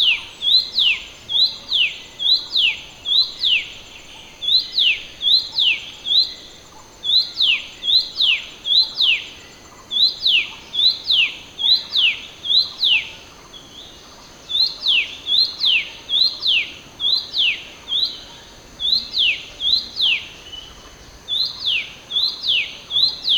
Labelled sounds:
Buff-breasted Babbler (Pellorneum tickelli)
- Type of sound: song